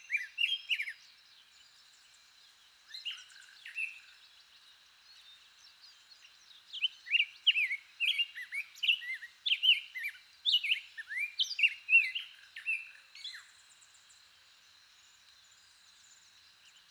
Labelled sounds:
Black-headed Grosbeak (Pheucticus melanocephalus)
- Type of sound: song